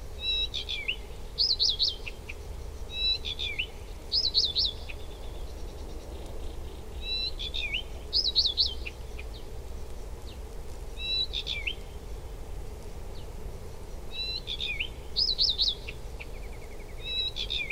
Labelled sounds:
Blyth's Reed Warbler (Acrocephalus dumetorum)